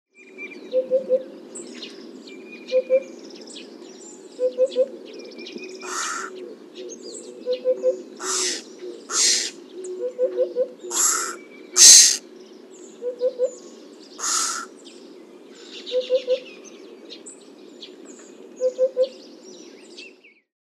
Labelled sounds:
Eurasian Hoopoe (Upupa epops)
- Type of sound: song and call
- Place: Monastery south of Lhasa, China
- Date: 2019-07-24 09:00